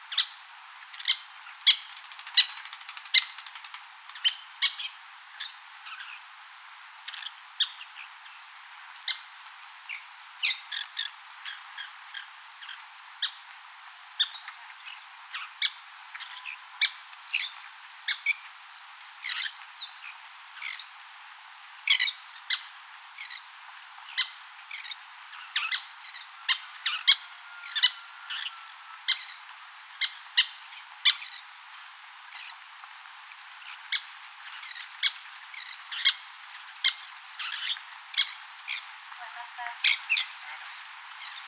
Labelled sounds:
Maroon-tailed Parakeet (Pyrrhura melanura)
- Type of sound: call
- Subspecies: pacifica
- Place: Cristal, Esmeraldas, Ecuador
- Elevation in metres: 1400
- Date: 2008-01-19 14:30
- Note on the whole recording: calls from a perched flock